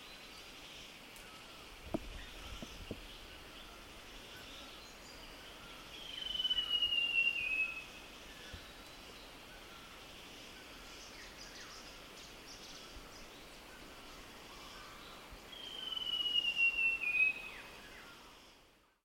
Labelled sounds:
Dark-backed Sibia (Heterophasia melanoleuca)
- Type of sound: song